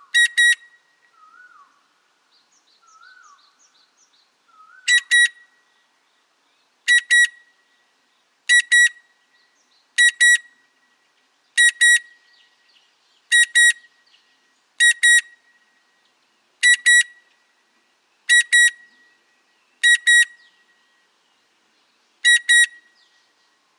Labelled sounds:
Chestnut-winged Cuckoo (Clamator coromandus)